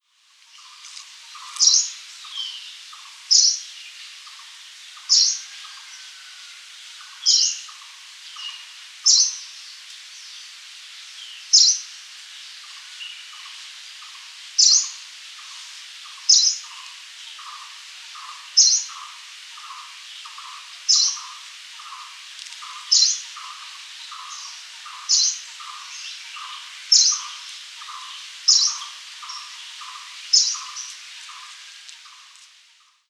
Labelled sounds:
Two-barred Warbler (Phylloscopus plumbeitarsus)
- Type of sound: call
- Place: Phu Chi Dao, Wiang Kaen District, Chiang Rai, Thailand
- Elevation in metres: 1200
- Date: 2023-02-26 12:12